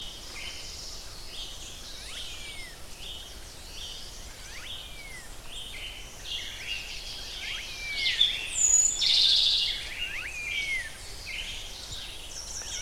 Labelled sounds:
Chestnut-sided Shrike-Vireo (Vireolanius melitophrys)
- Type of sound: song
- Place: Floripondio road, Volcan de Nieve, Jalisco, Mexico
- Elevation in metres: 2400
- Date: 2002-03-25 07:30
- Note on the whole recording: ID certainty 100%. (Archiv. tape 141 side A track 29 seq. A)